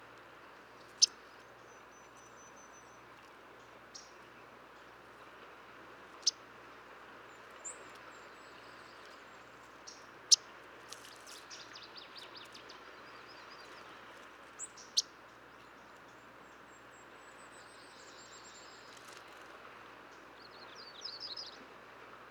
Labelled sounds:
Myrtle Warbler (Setophaga coronata)
- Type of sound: call
- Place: John Prince Research Forest, Canada
- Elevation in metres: 750
- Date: 2022-05-18 06:30